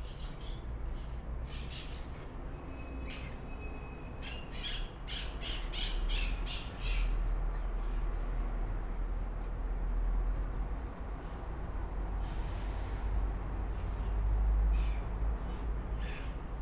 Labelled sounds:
Mitred Parakeet (Psittacara mitratus)